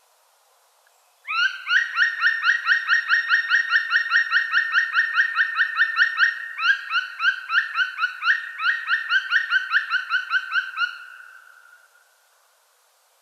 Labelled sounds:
Black Woodpecker (Dryocopus martius)
- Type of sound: call